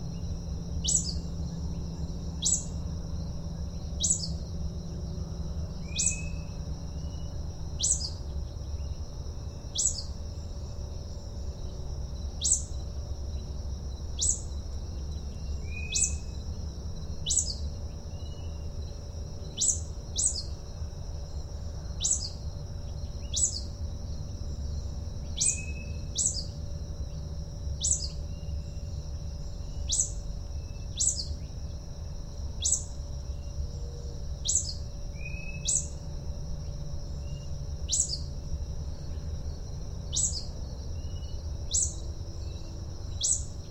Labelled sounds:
Black-chested Sparrow (Peucaea humeralis)
- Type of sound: call